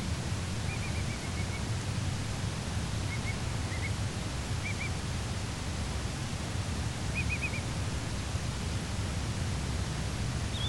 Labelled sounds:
Eurasian Whimbrel (Numenius phaeopus)
- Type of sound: nocturnal flight call